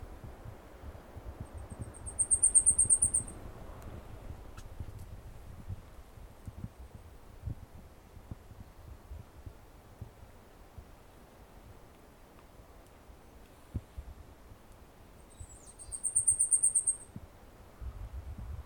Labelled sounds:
Blackpoll Warbler (Setophaga striata)
- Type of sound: song
- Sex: male
- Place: Seal Island, Yarmouth County, Nova Scotia, Canada
- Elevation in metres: 10
- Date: 2016-06-15 09:55
- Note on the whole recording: Recorded on Seal Island. YAYY Zoom H2n